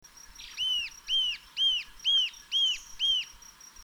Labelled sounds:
Grey-capped Tyrannulet (Phyllomyias griseocapilla)
- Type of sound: song
- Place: São Miguel Arcanjo, São Paulo, Brazil
- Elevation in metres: 800
- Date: 2016-10-08 08:00